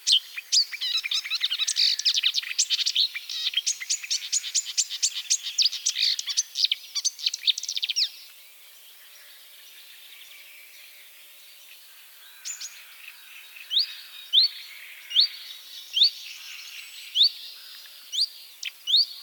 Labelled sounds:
Marsh Warbler (Acrocephalus palustris)
- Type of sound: song